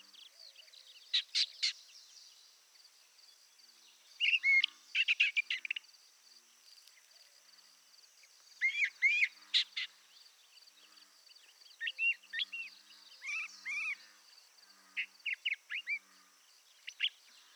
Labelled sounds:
Crissal Thrasher (Toxostoma crissale)